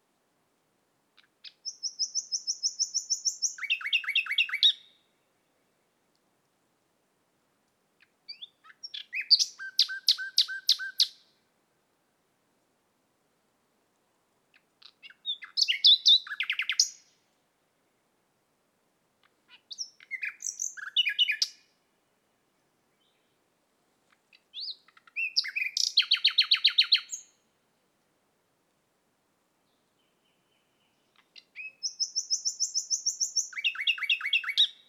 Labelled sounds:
Common Nightingale (Luscinia megarhynchos)
- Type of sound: song